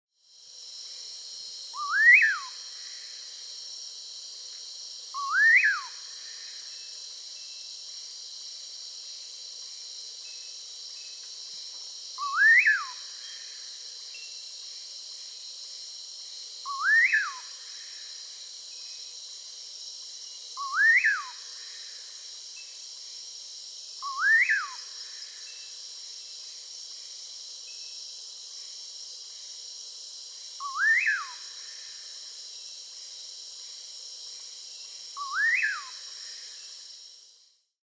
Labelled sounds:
Pauraque (Nyctidromus albicollis)